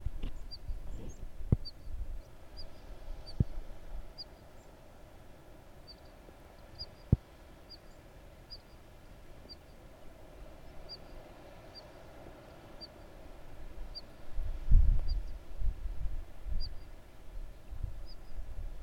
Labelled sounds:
Northern Wheatear (Oenanthe oenanthe)
- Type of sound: call
- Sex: male
- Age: adult
- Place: Kilmory, Isle of Rum, Scotland, United Kingdom
- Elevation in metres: 10
- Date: 2021-05-18 10:27